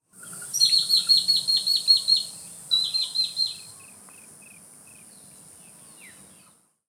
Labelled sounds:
Comb-crested Jacana (Irediparra gallinacea)
- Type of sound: call
- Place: Cattana Wetlands, Queensland, Australia
- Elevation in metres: 10
- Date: 2017-01-22 08:00